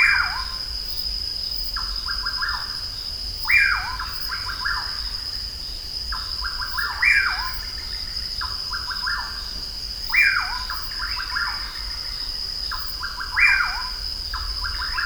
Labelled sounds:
Pauraque (Nyctidromus albicollis)
- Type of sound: song